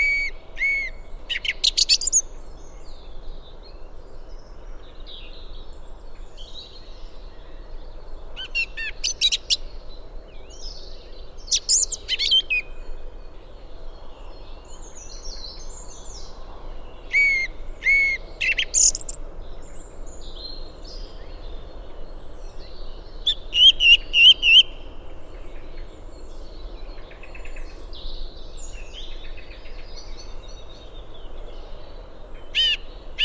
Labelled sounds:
Song Thrush (Turdus philomelos)
- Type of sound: song